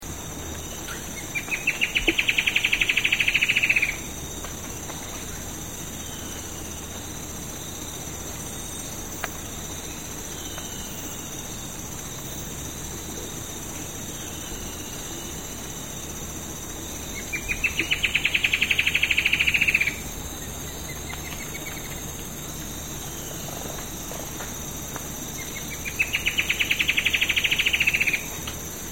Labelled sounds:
Pygmy Antwren (Myrmotherula brachyura)
- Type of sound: song
- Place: Behind the aserraderos, Riberalta, Beni, Bolivia
- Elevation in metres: 135
- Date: 1995-06-13 17:45
- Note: After playback of its song